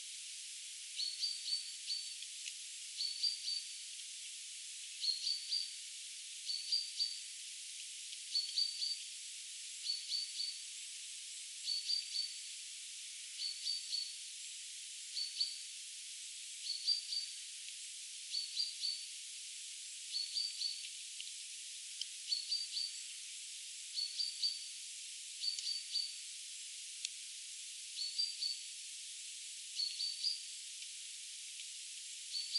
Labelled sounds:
Common Chaffinch (Fringilla coelebs)
- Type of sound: 'pink'